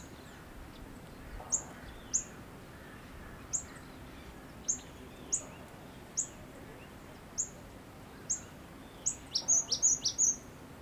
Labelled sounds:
Ashy-throated Warbler (Phylloscopus maculipennis)